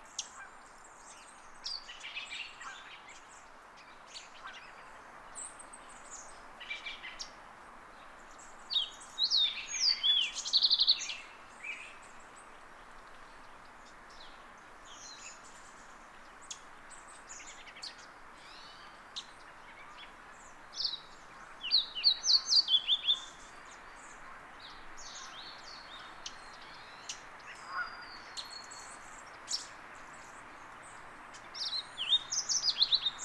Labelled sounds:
Sooty Fox Sparrow (Passerella unalaschcensis)
- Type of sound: song